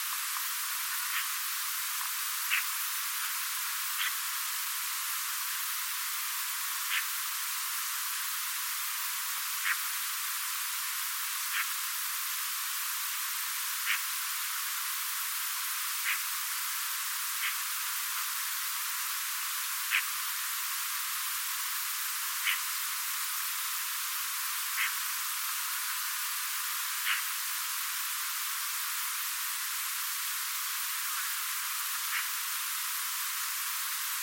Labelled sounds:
Eurasian Magpie (Pica pica)
- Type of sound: call
- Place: Ger, Pyrénées-Atlantiques, Aquitaine, France
- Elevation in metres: 420
- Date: 2015-08-30 11:30
- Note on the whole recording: Determination : Ulf Elman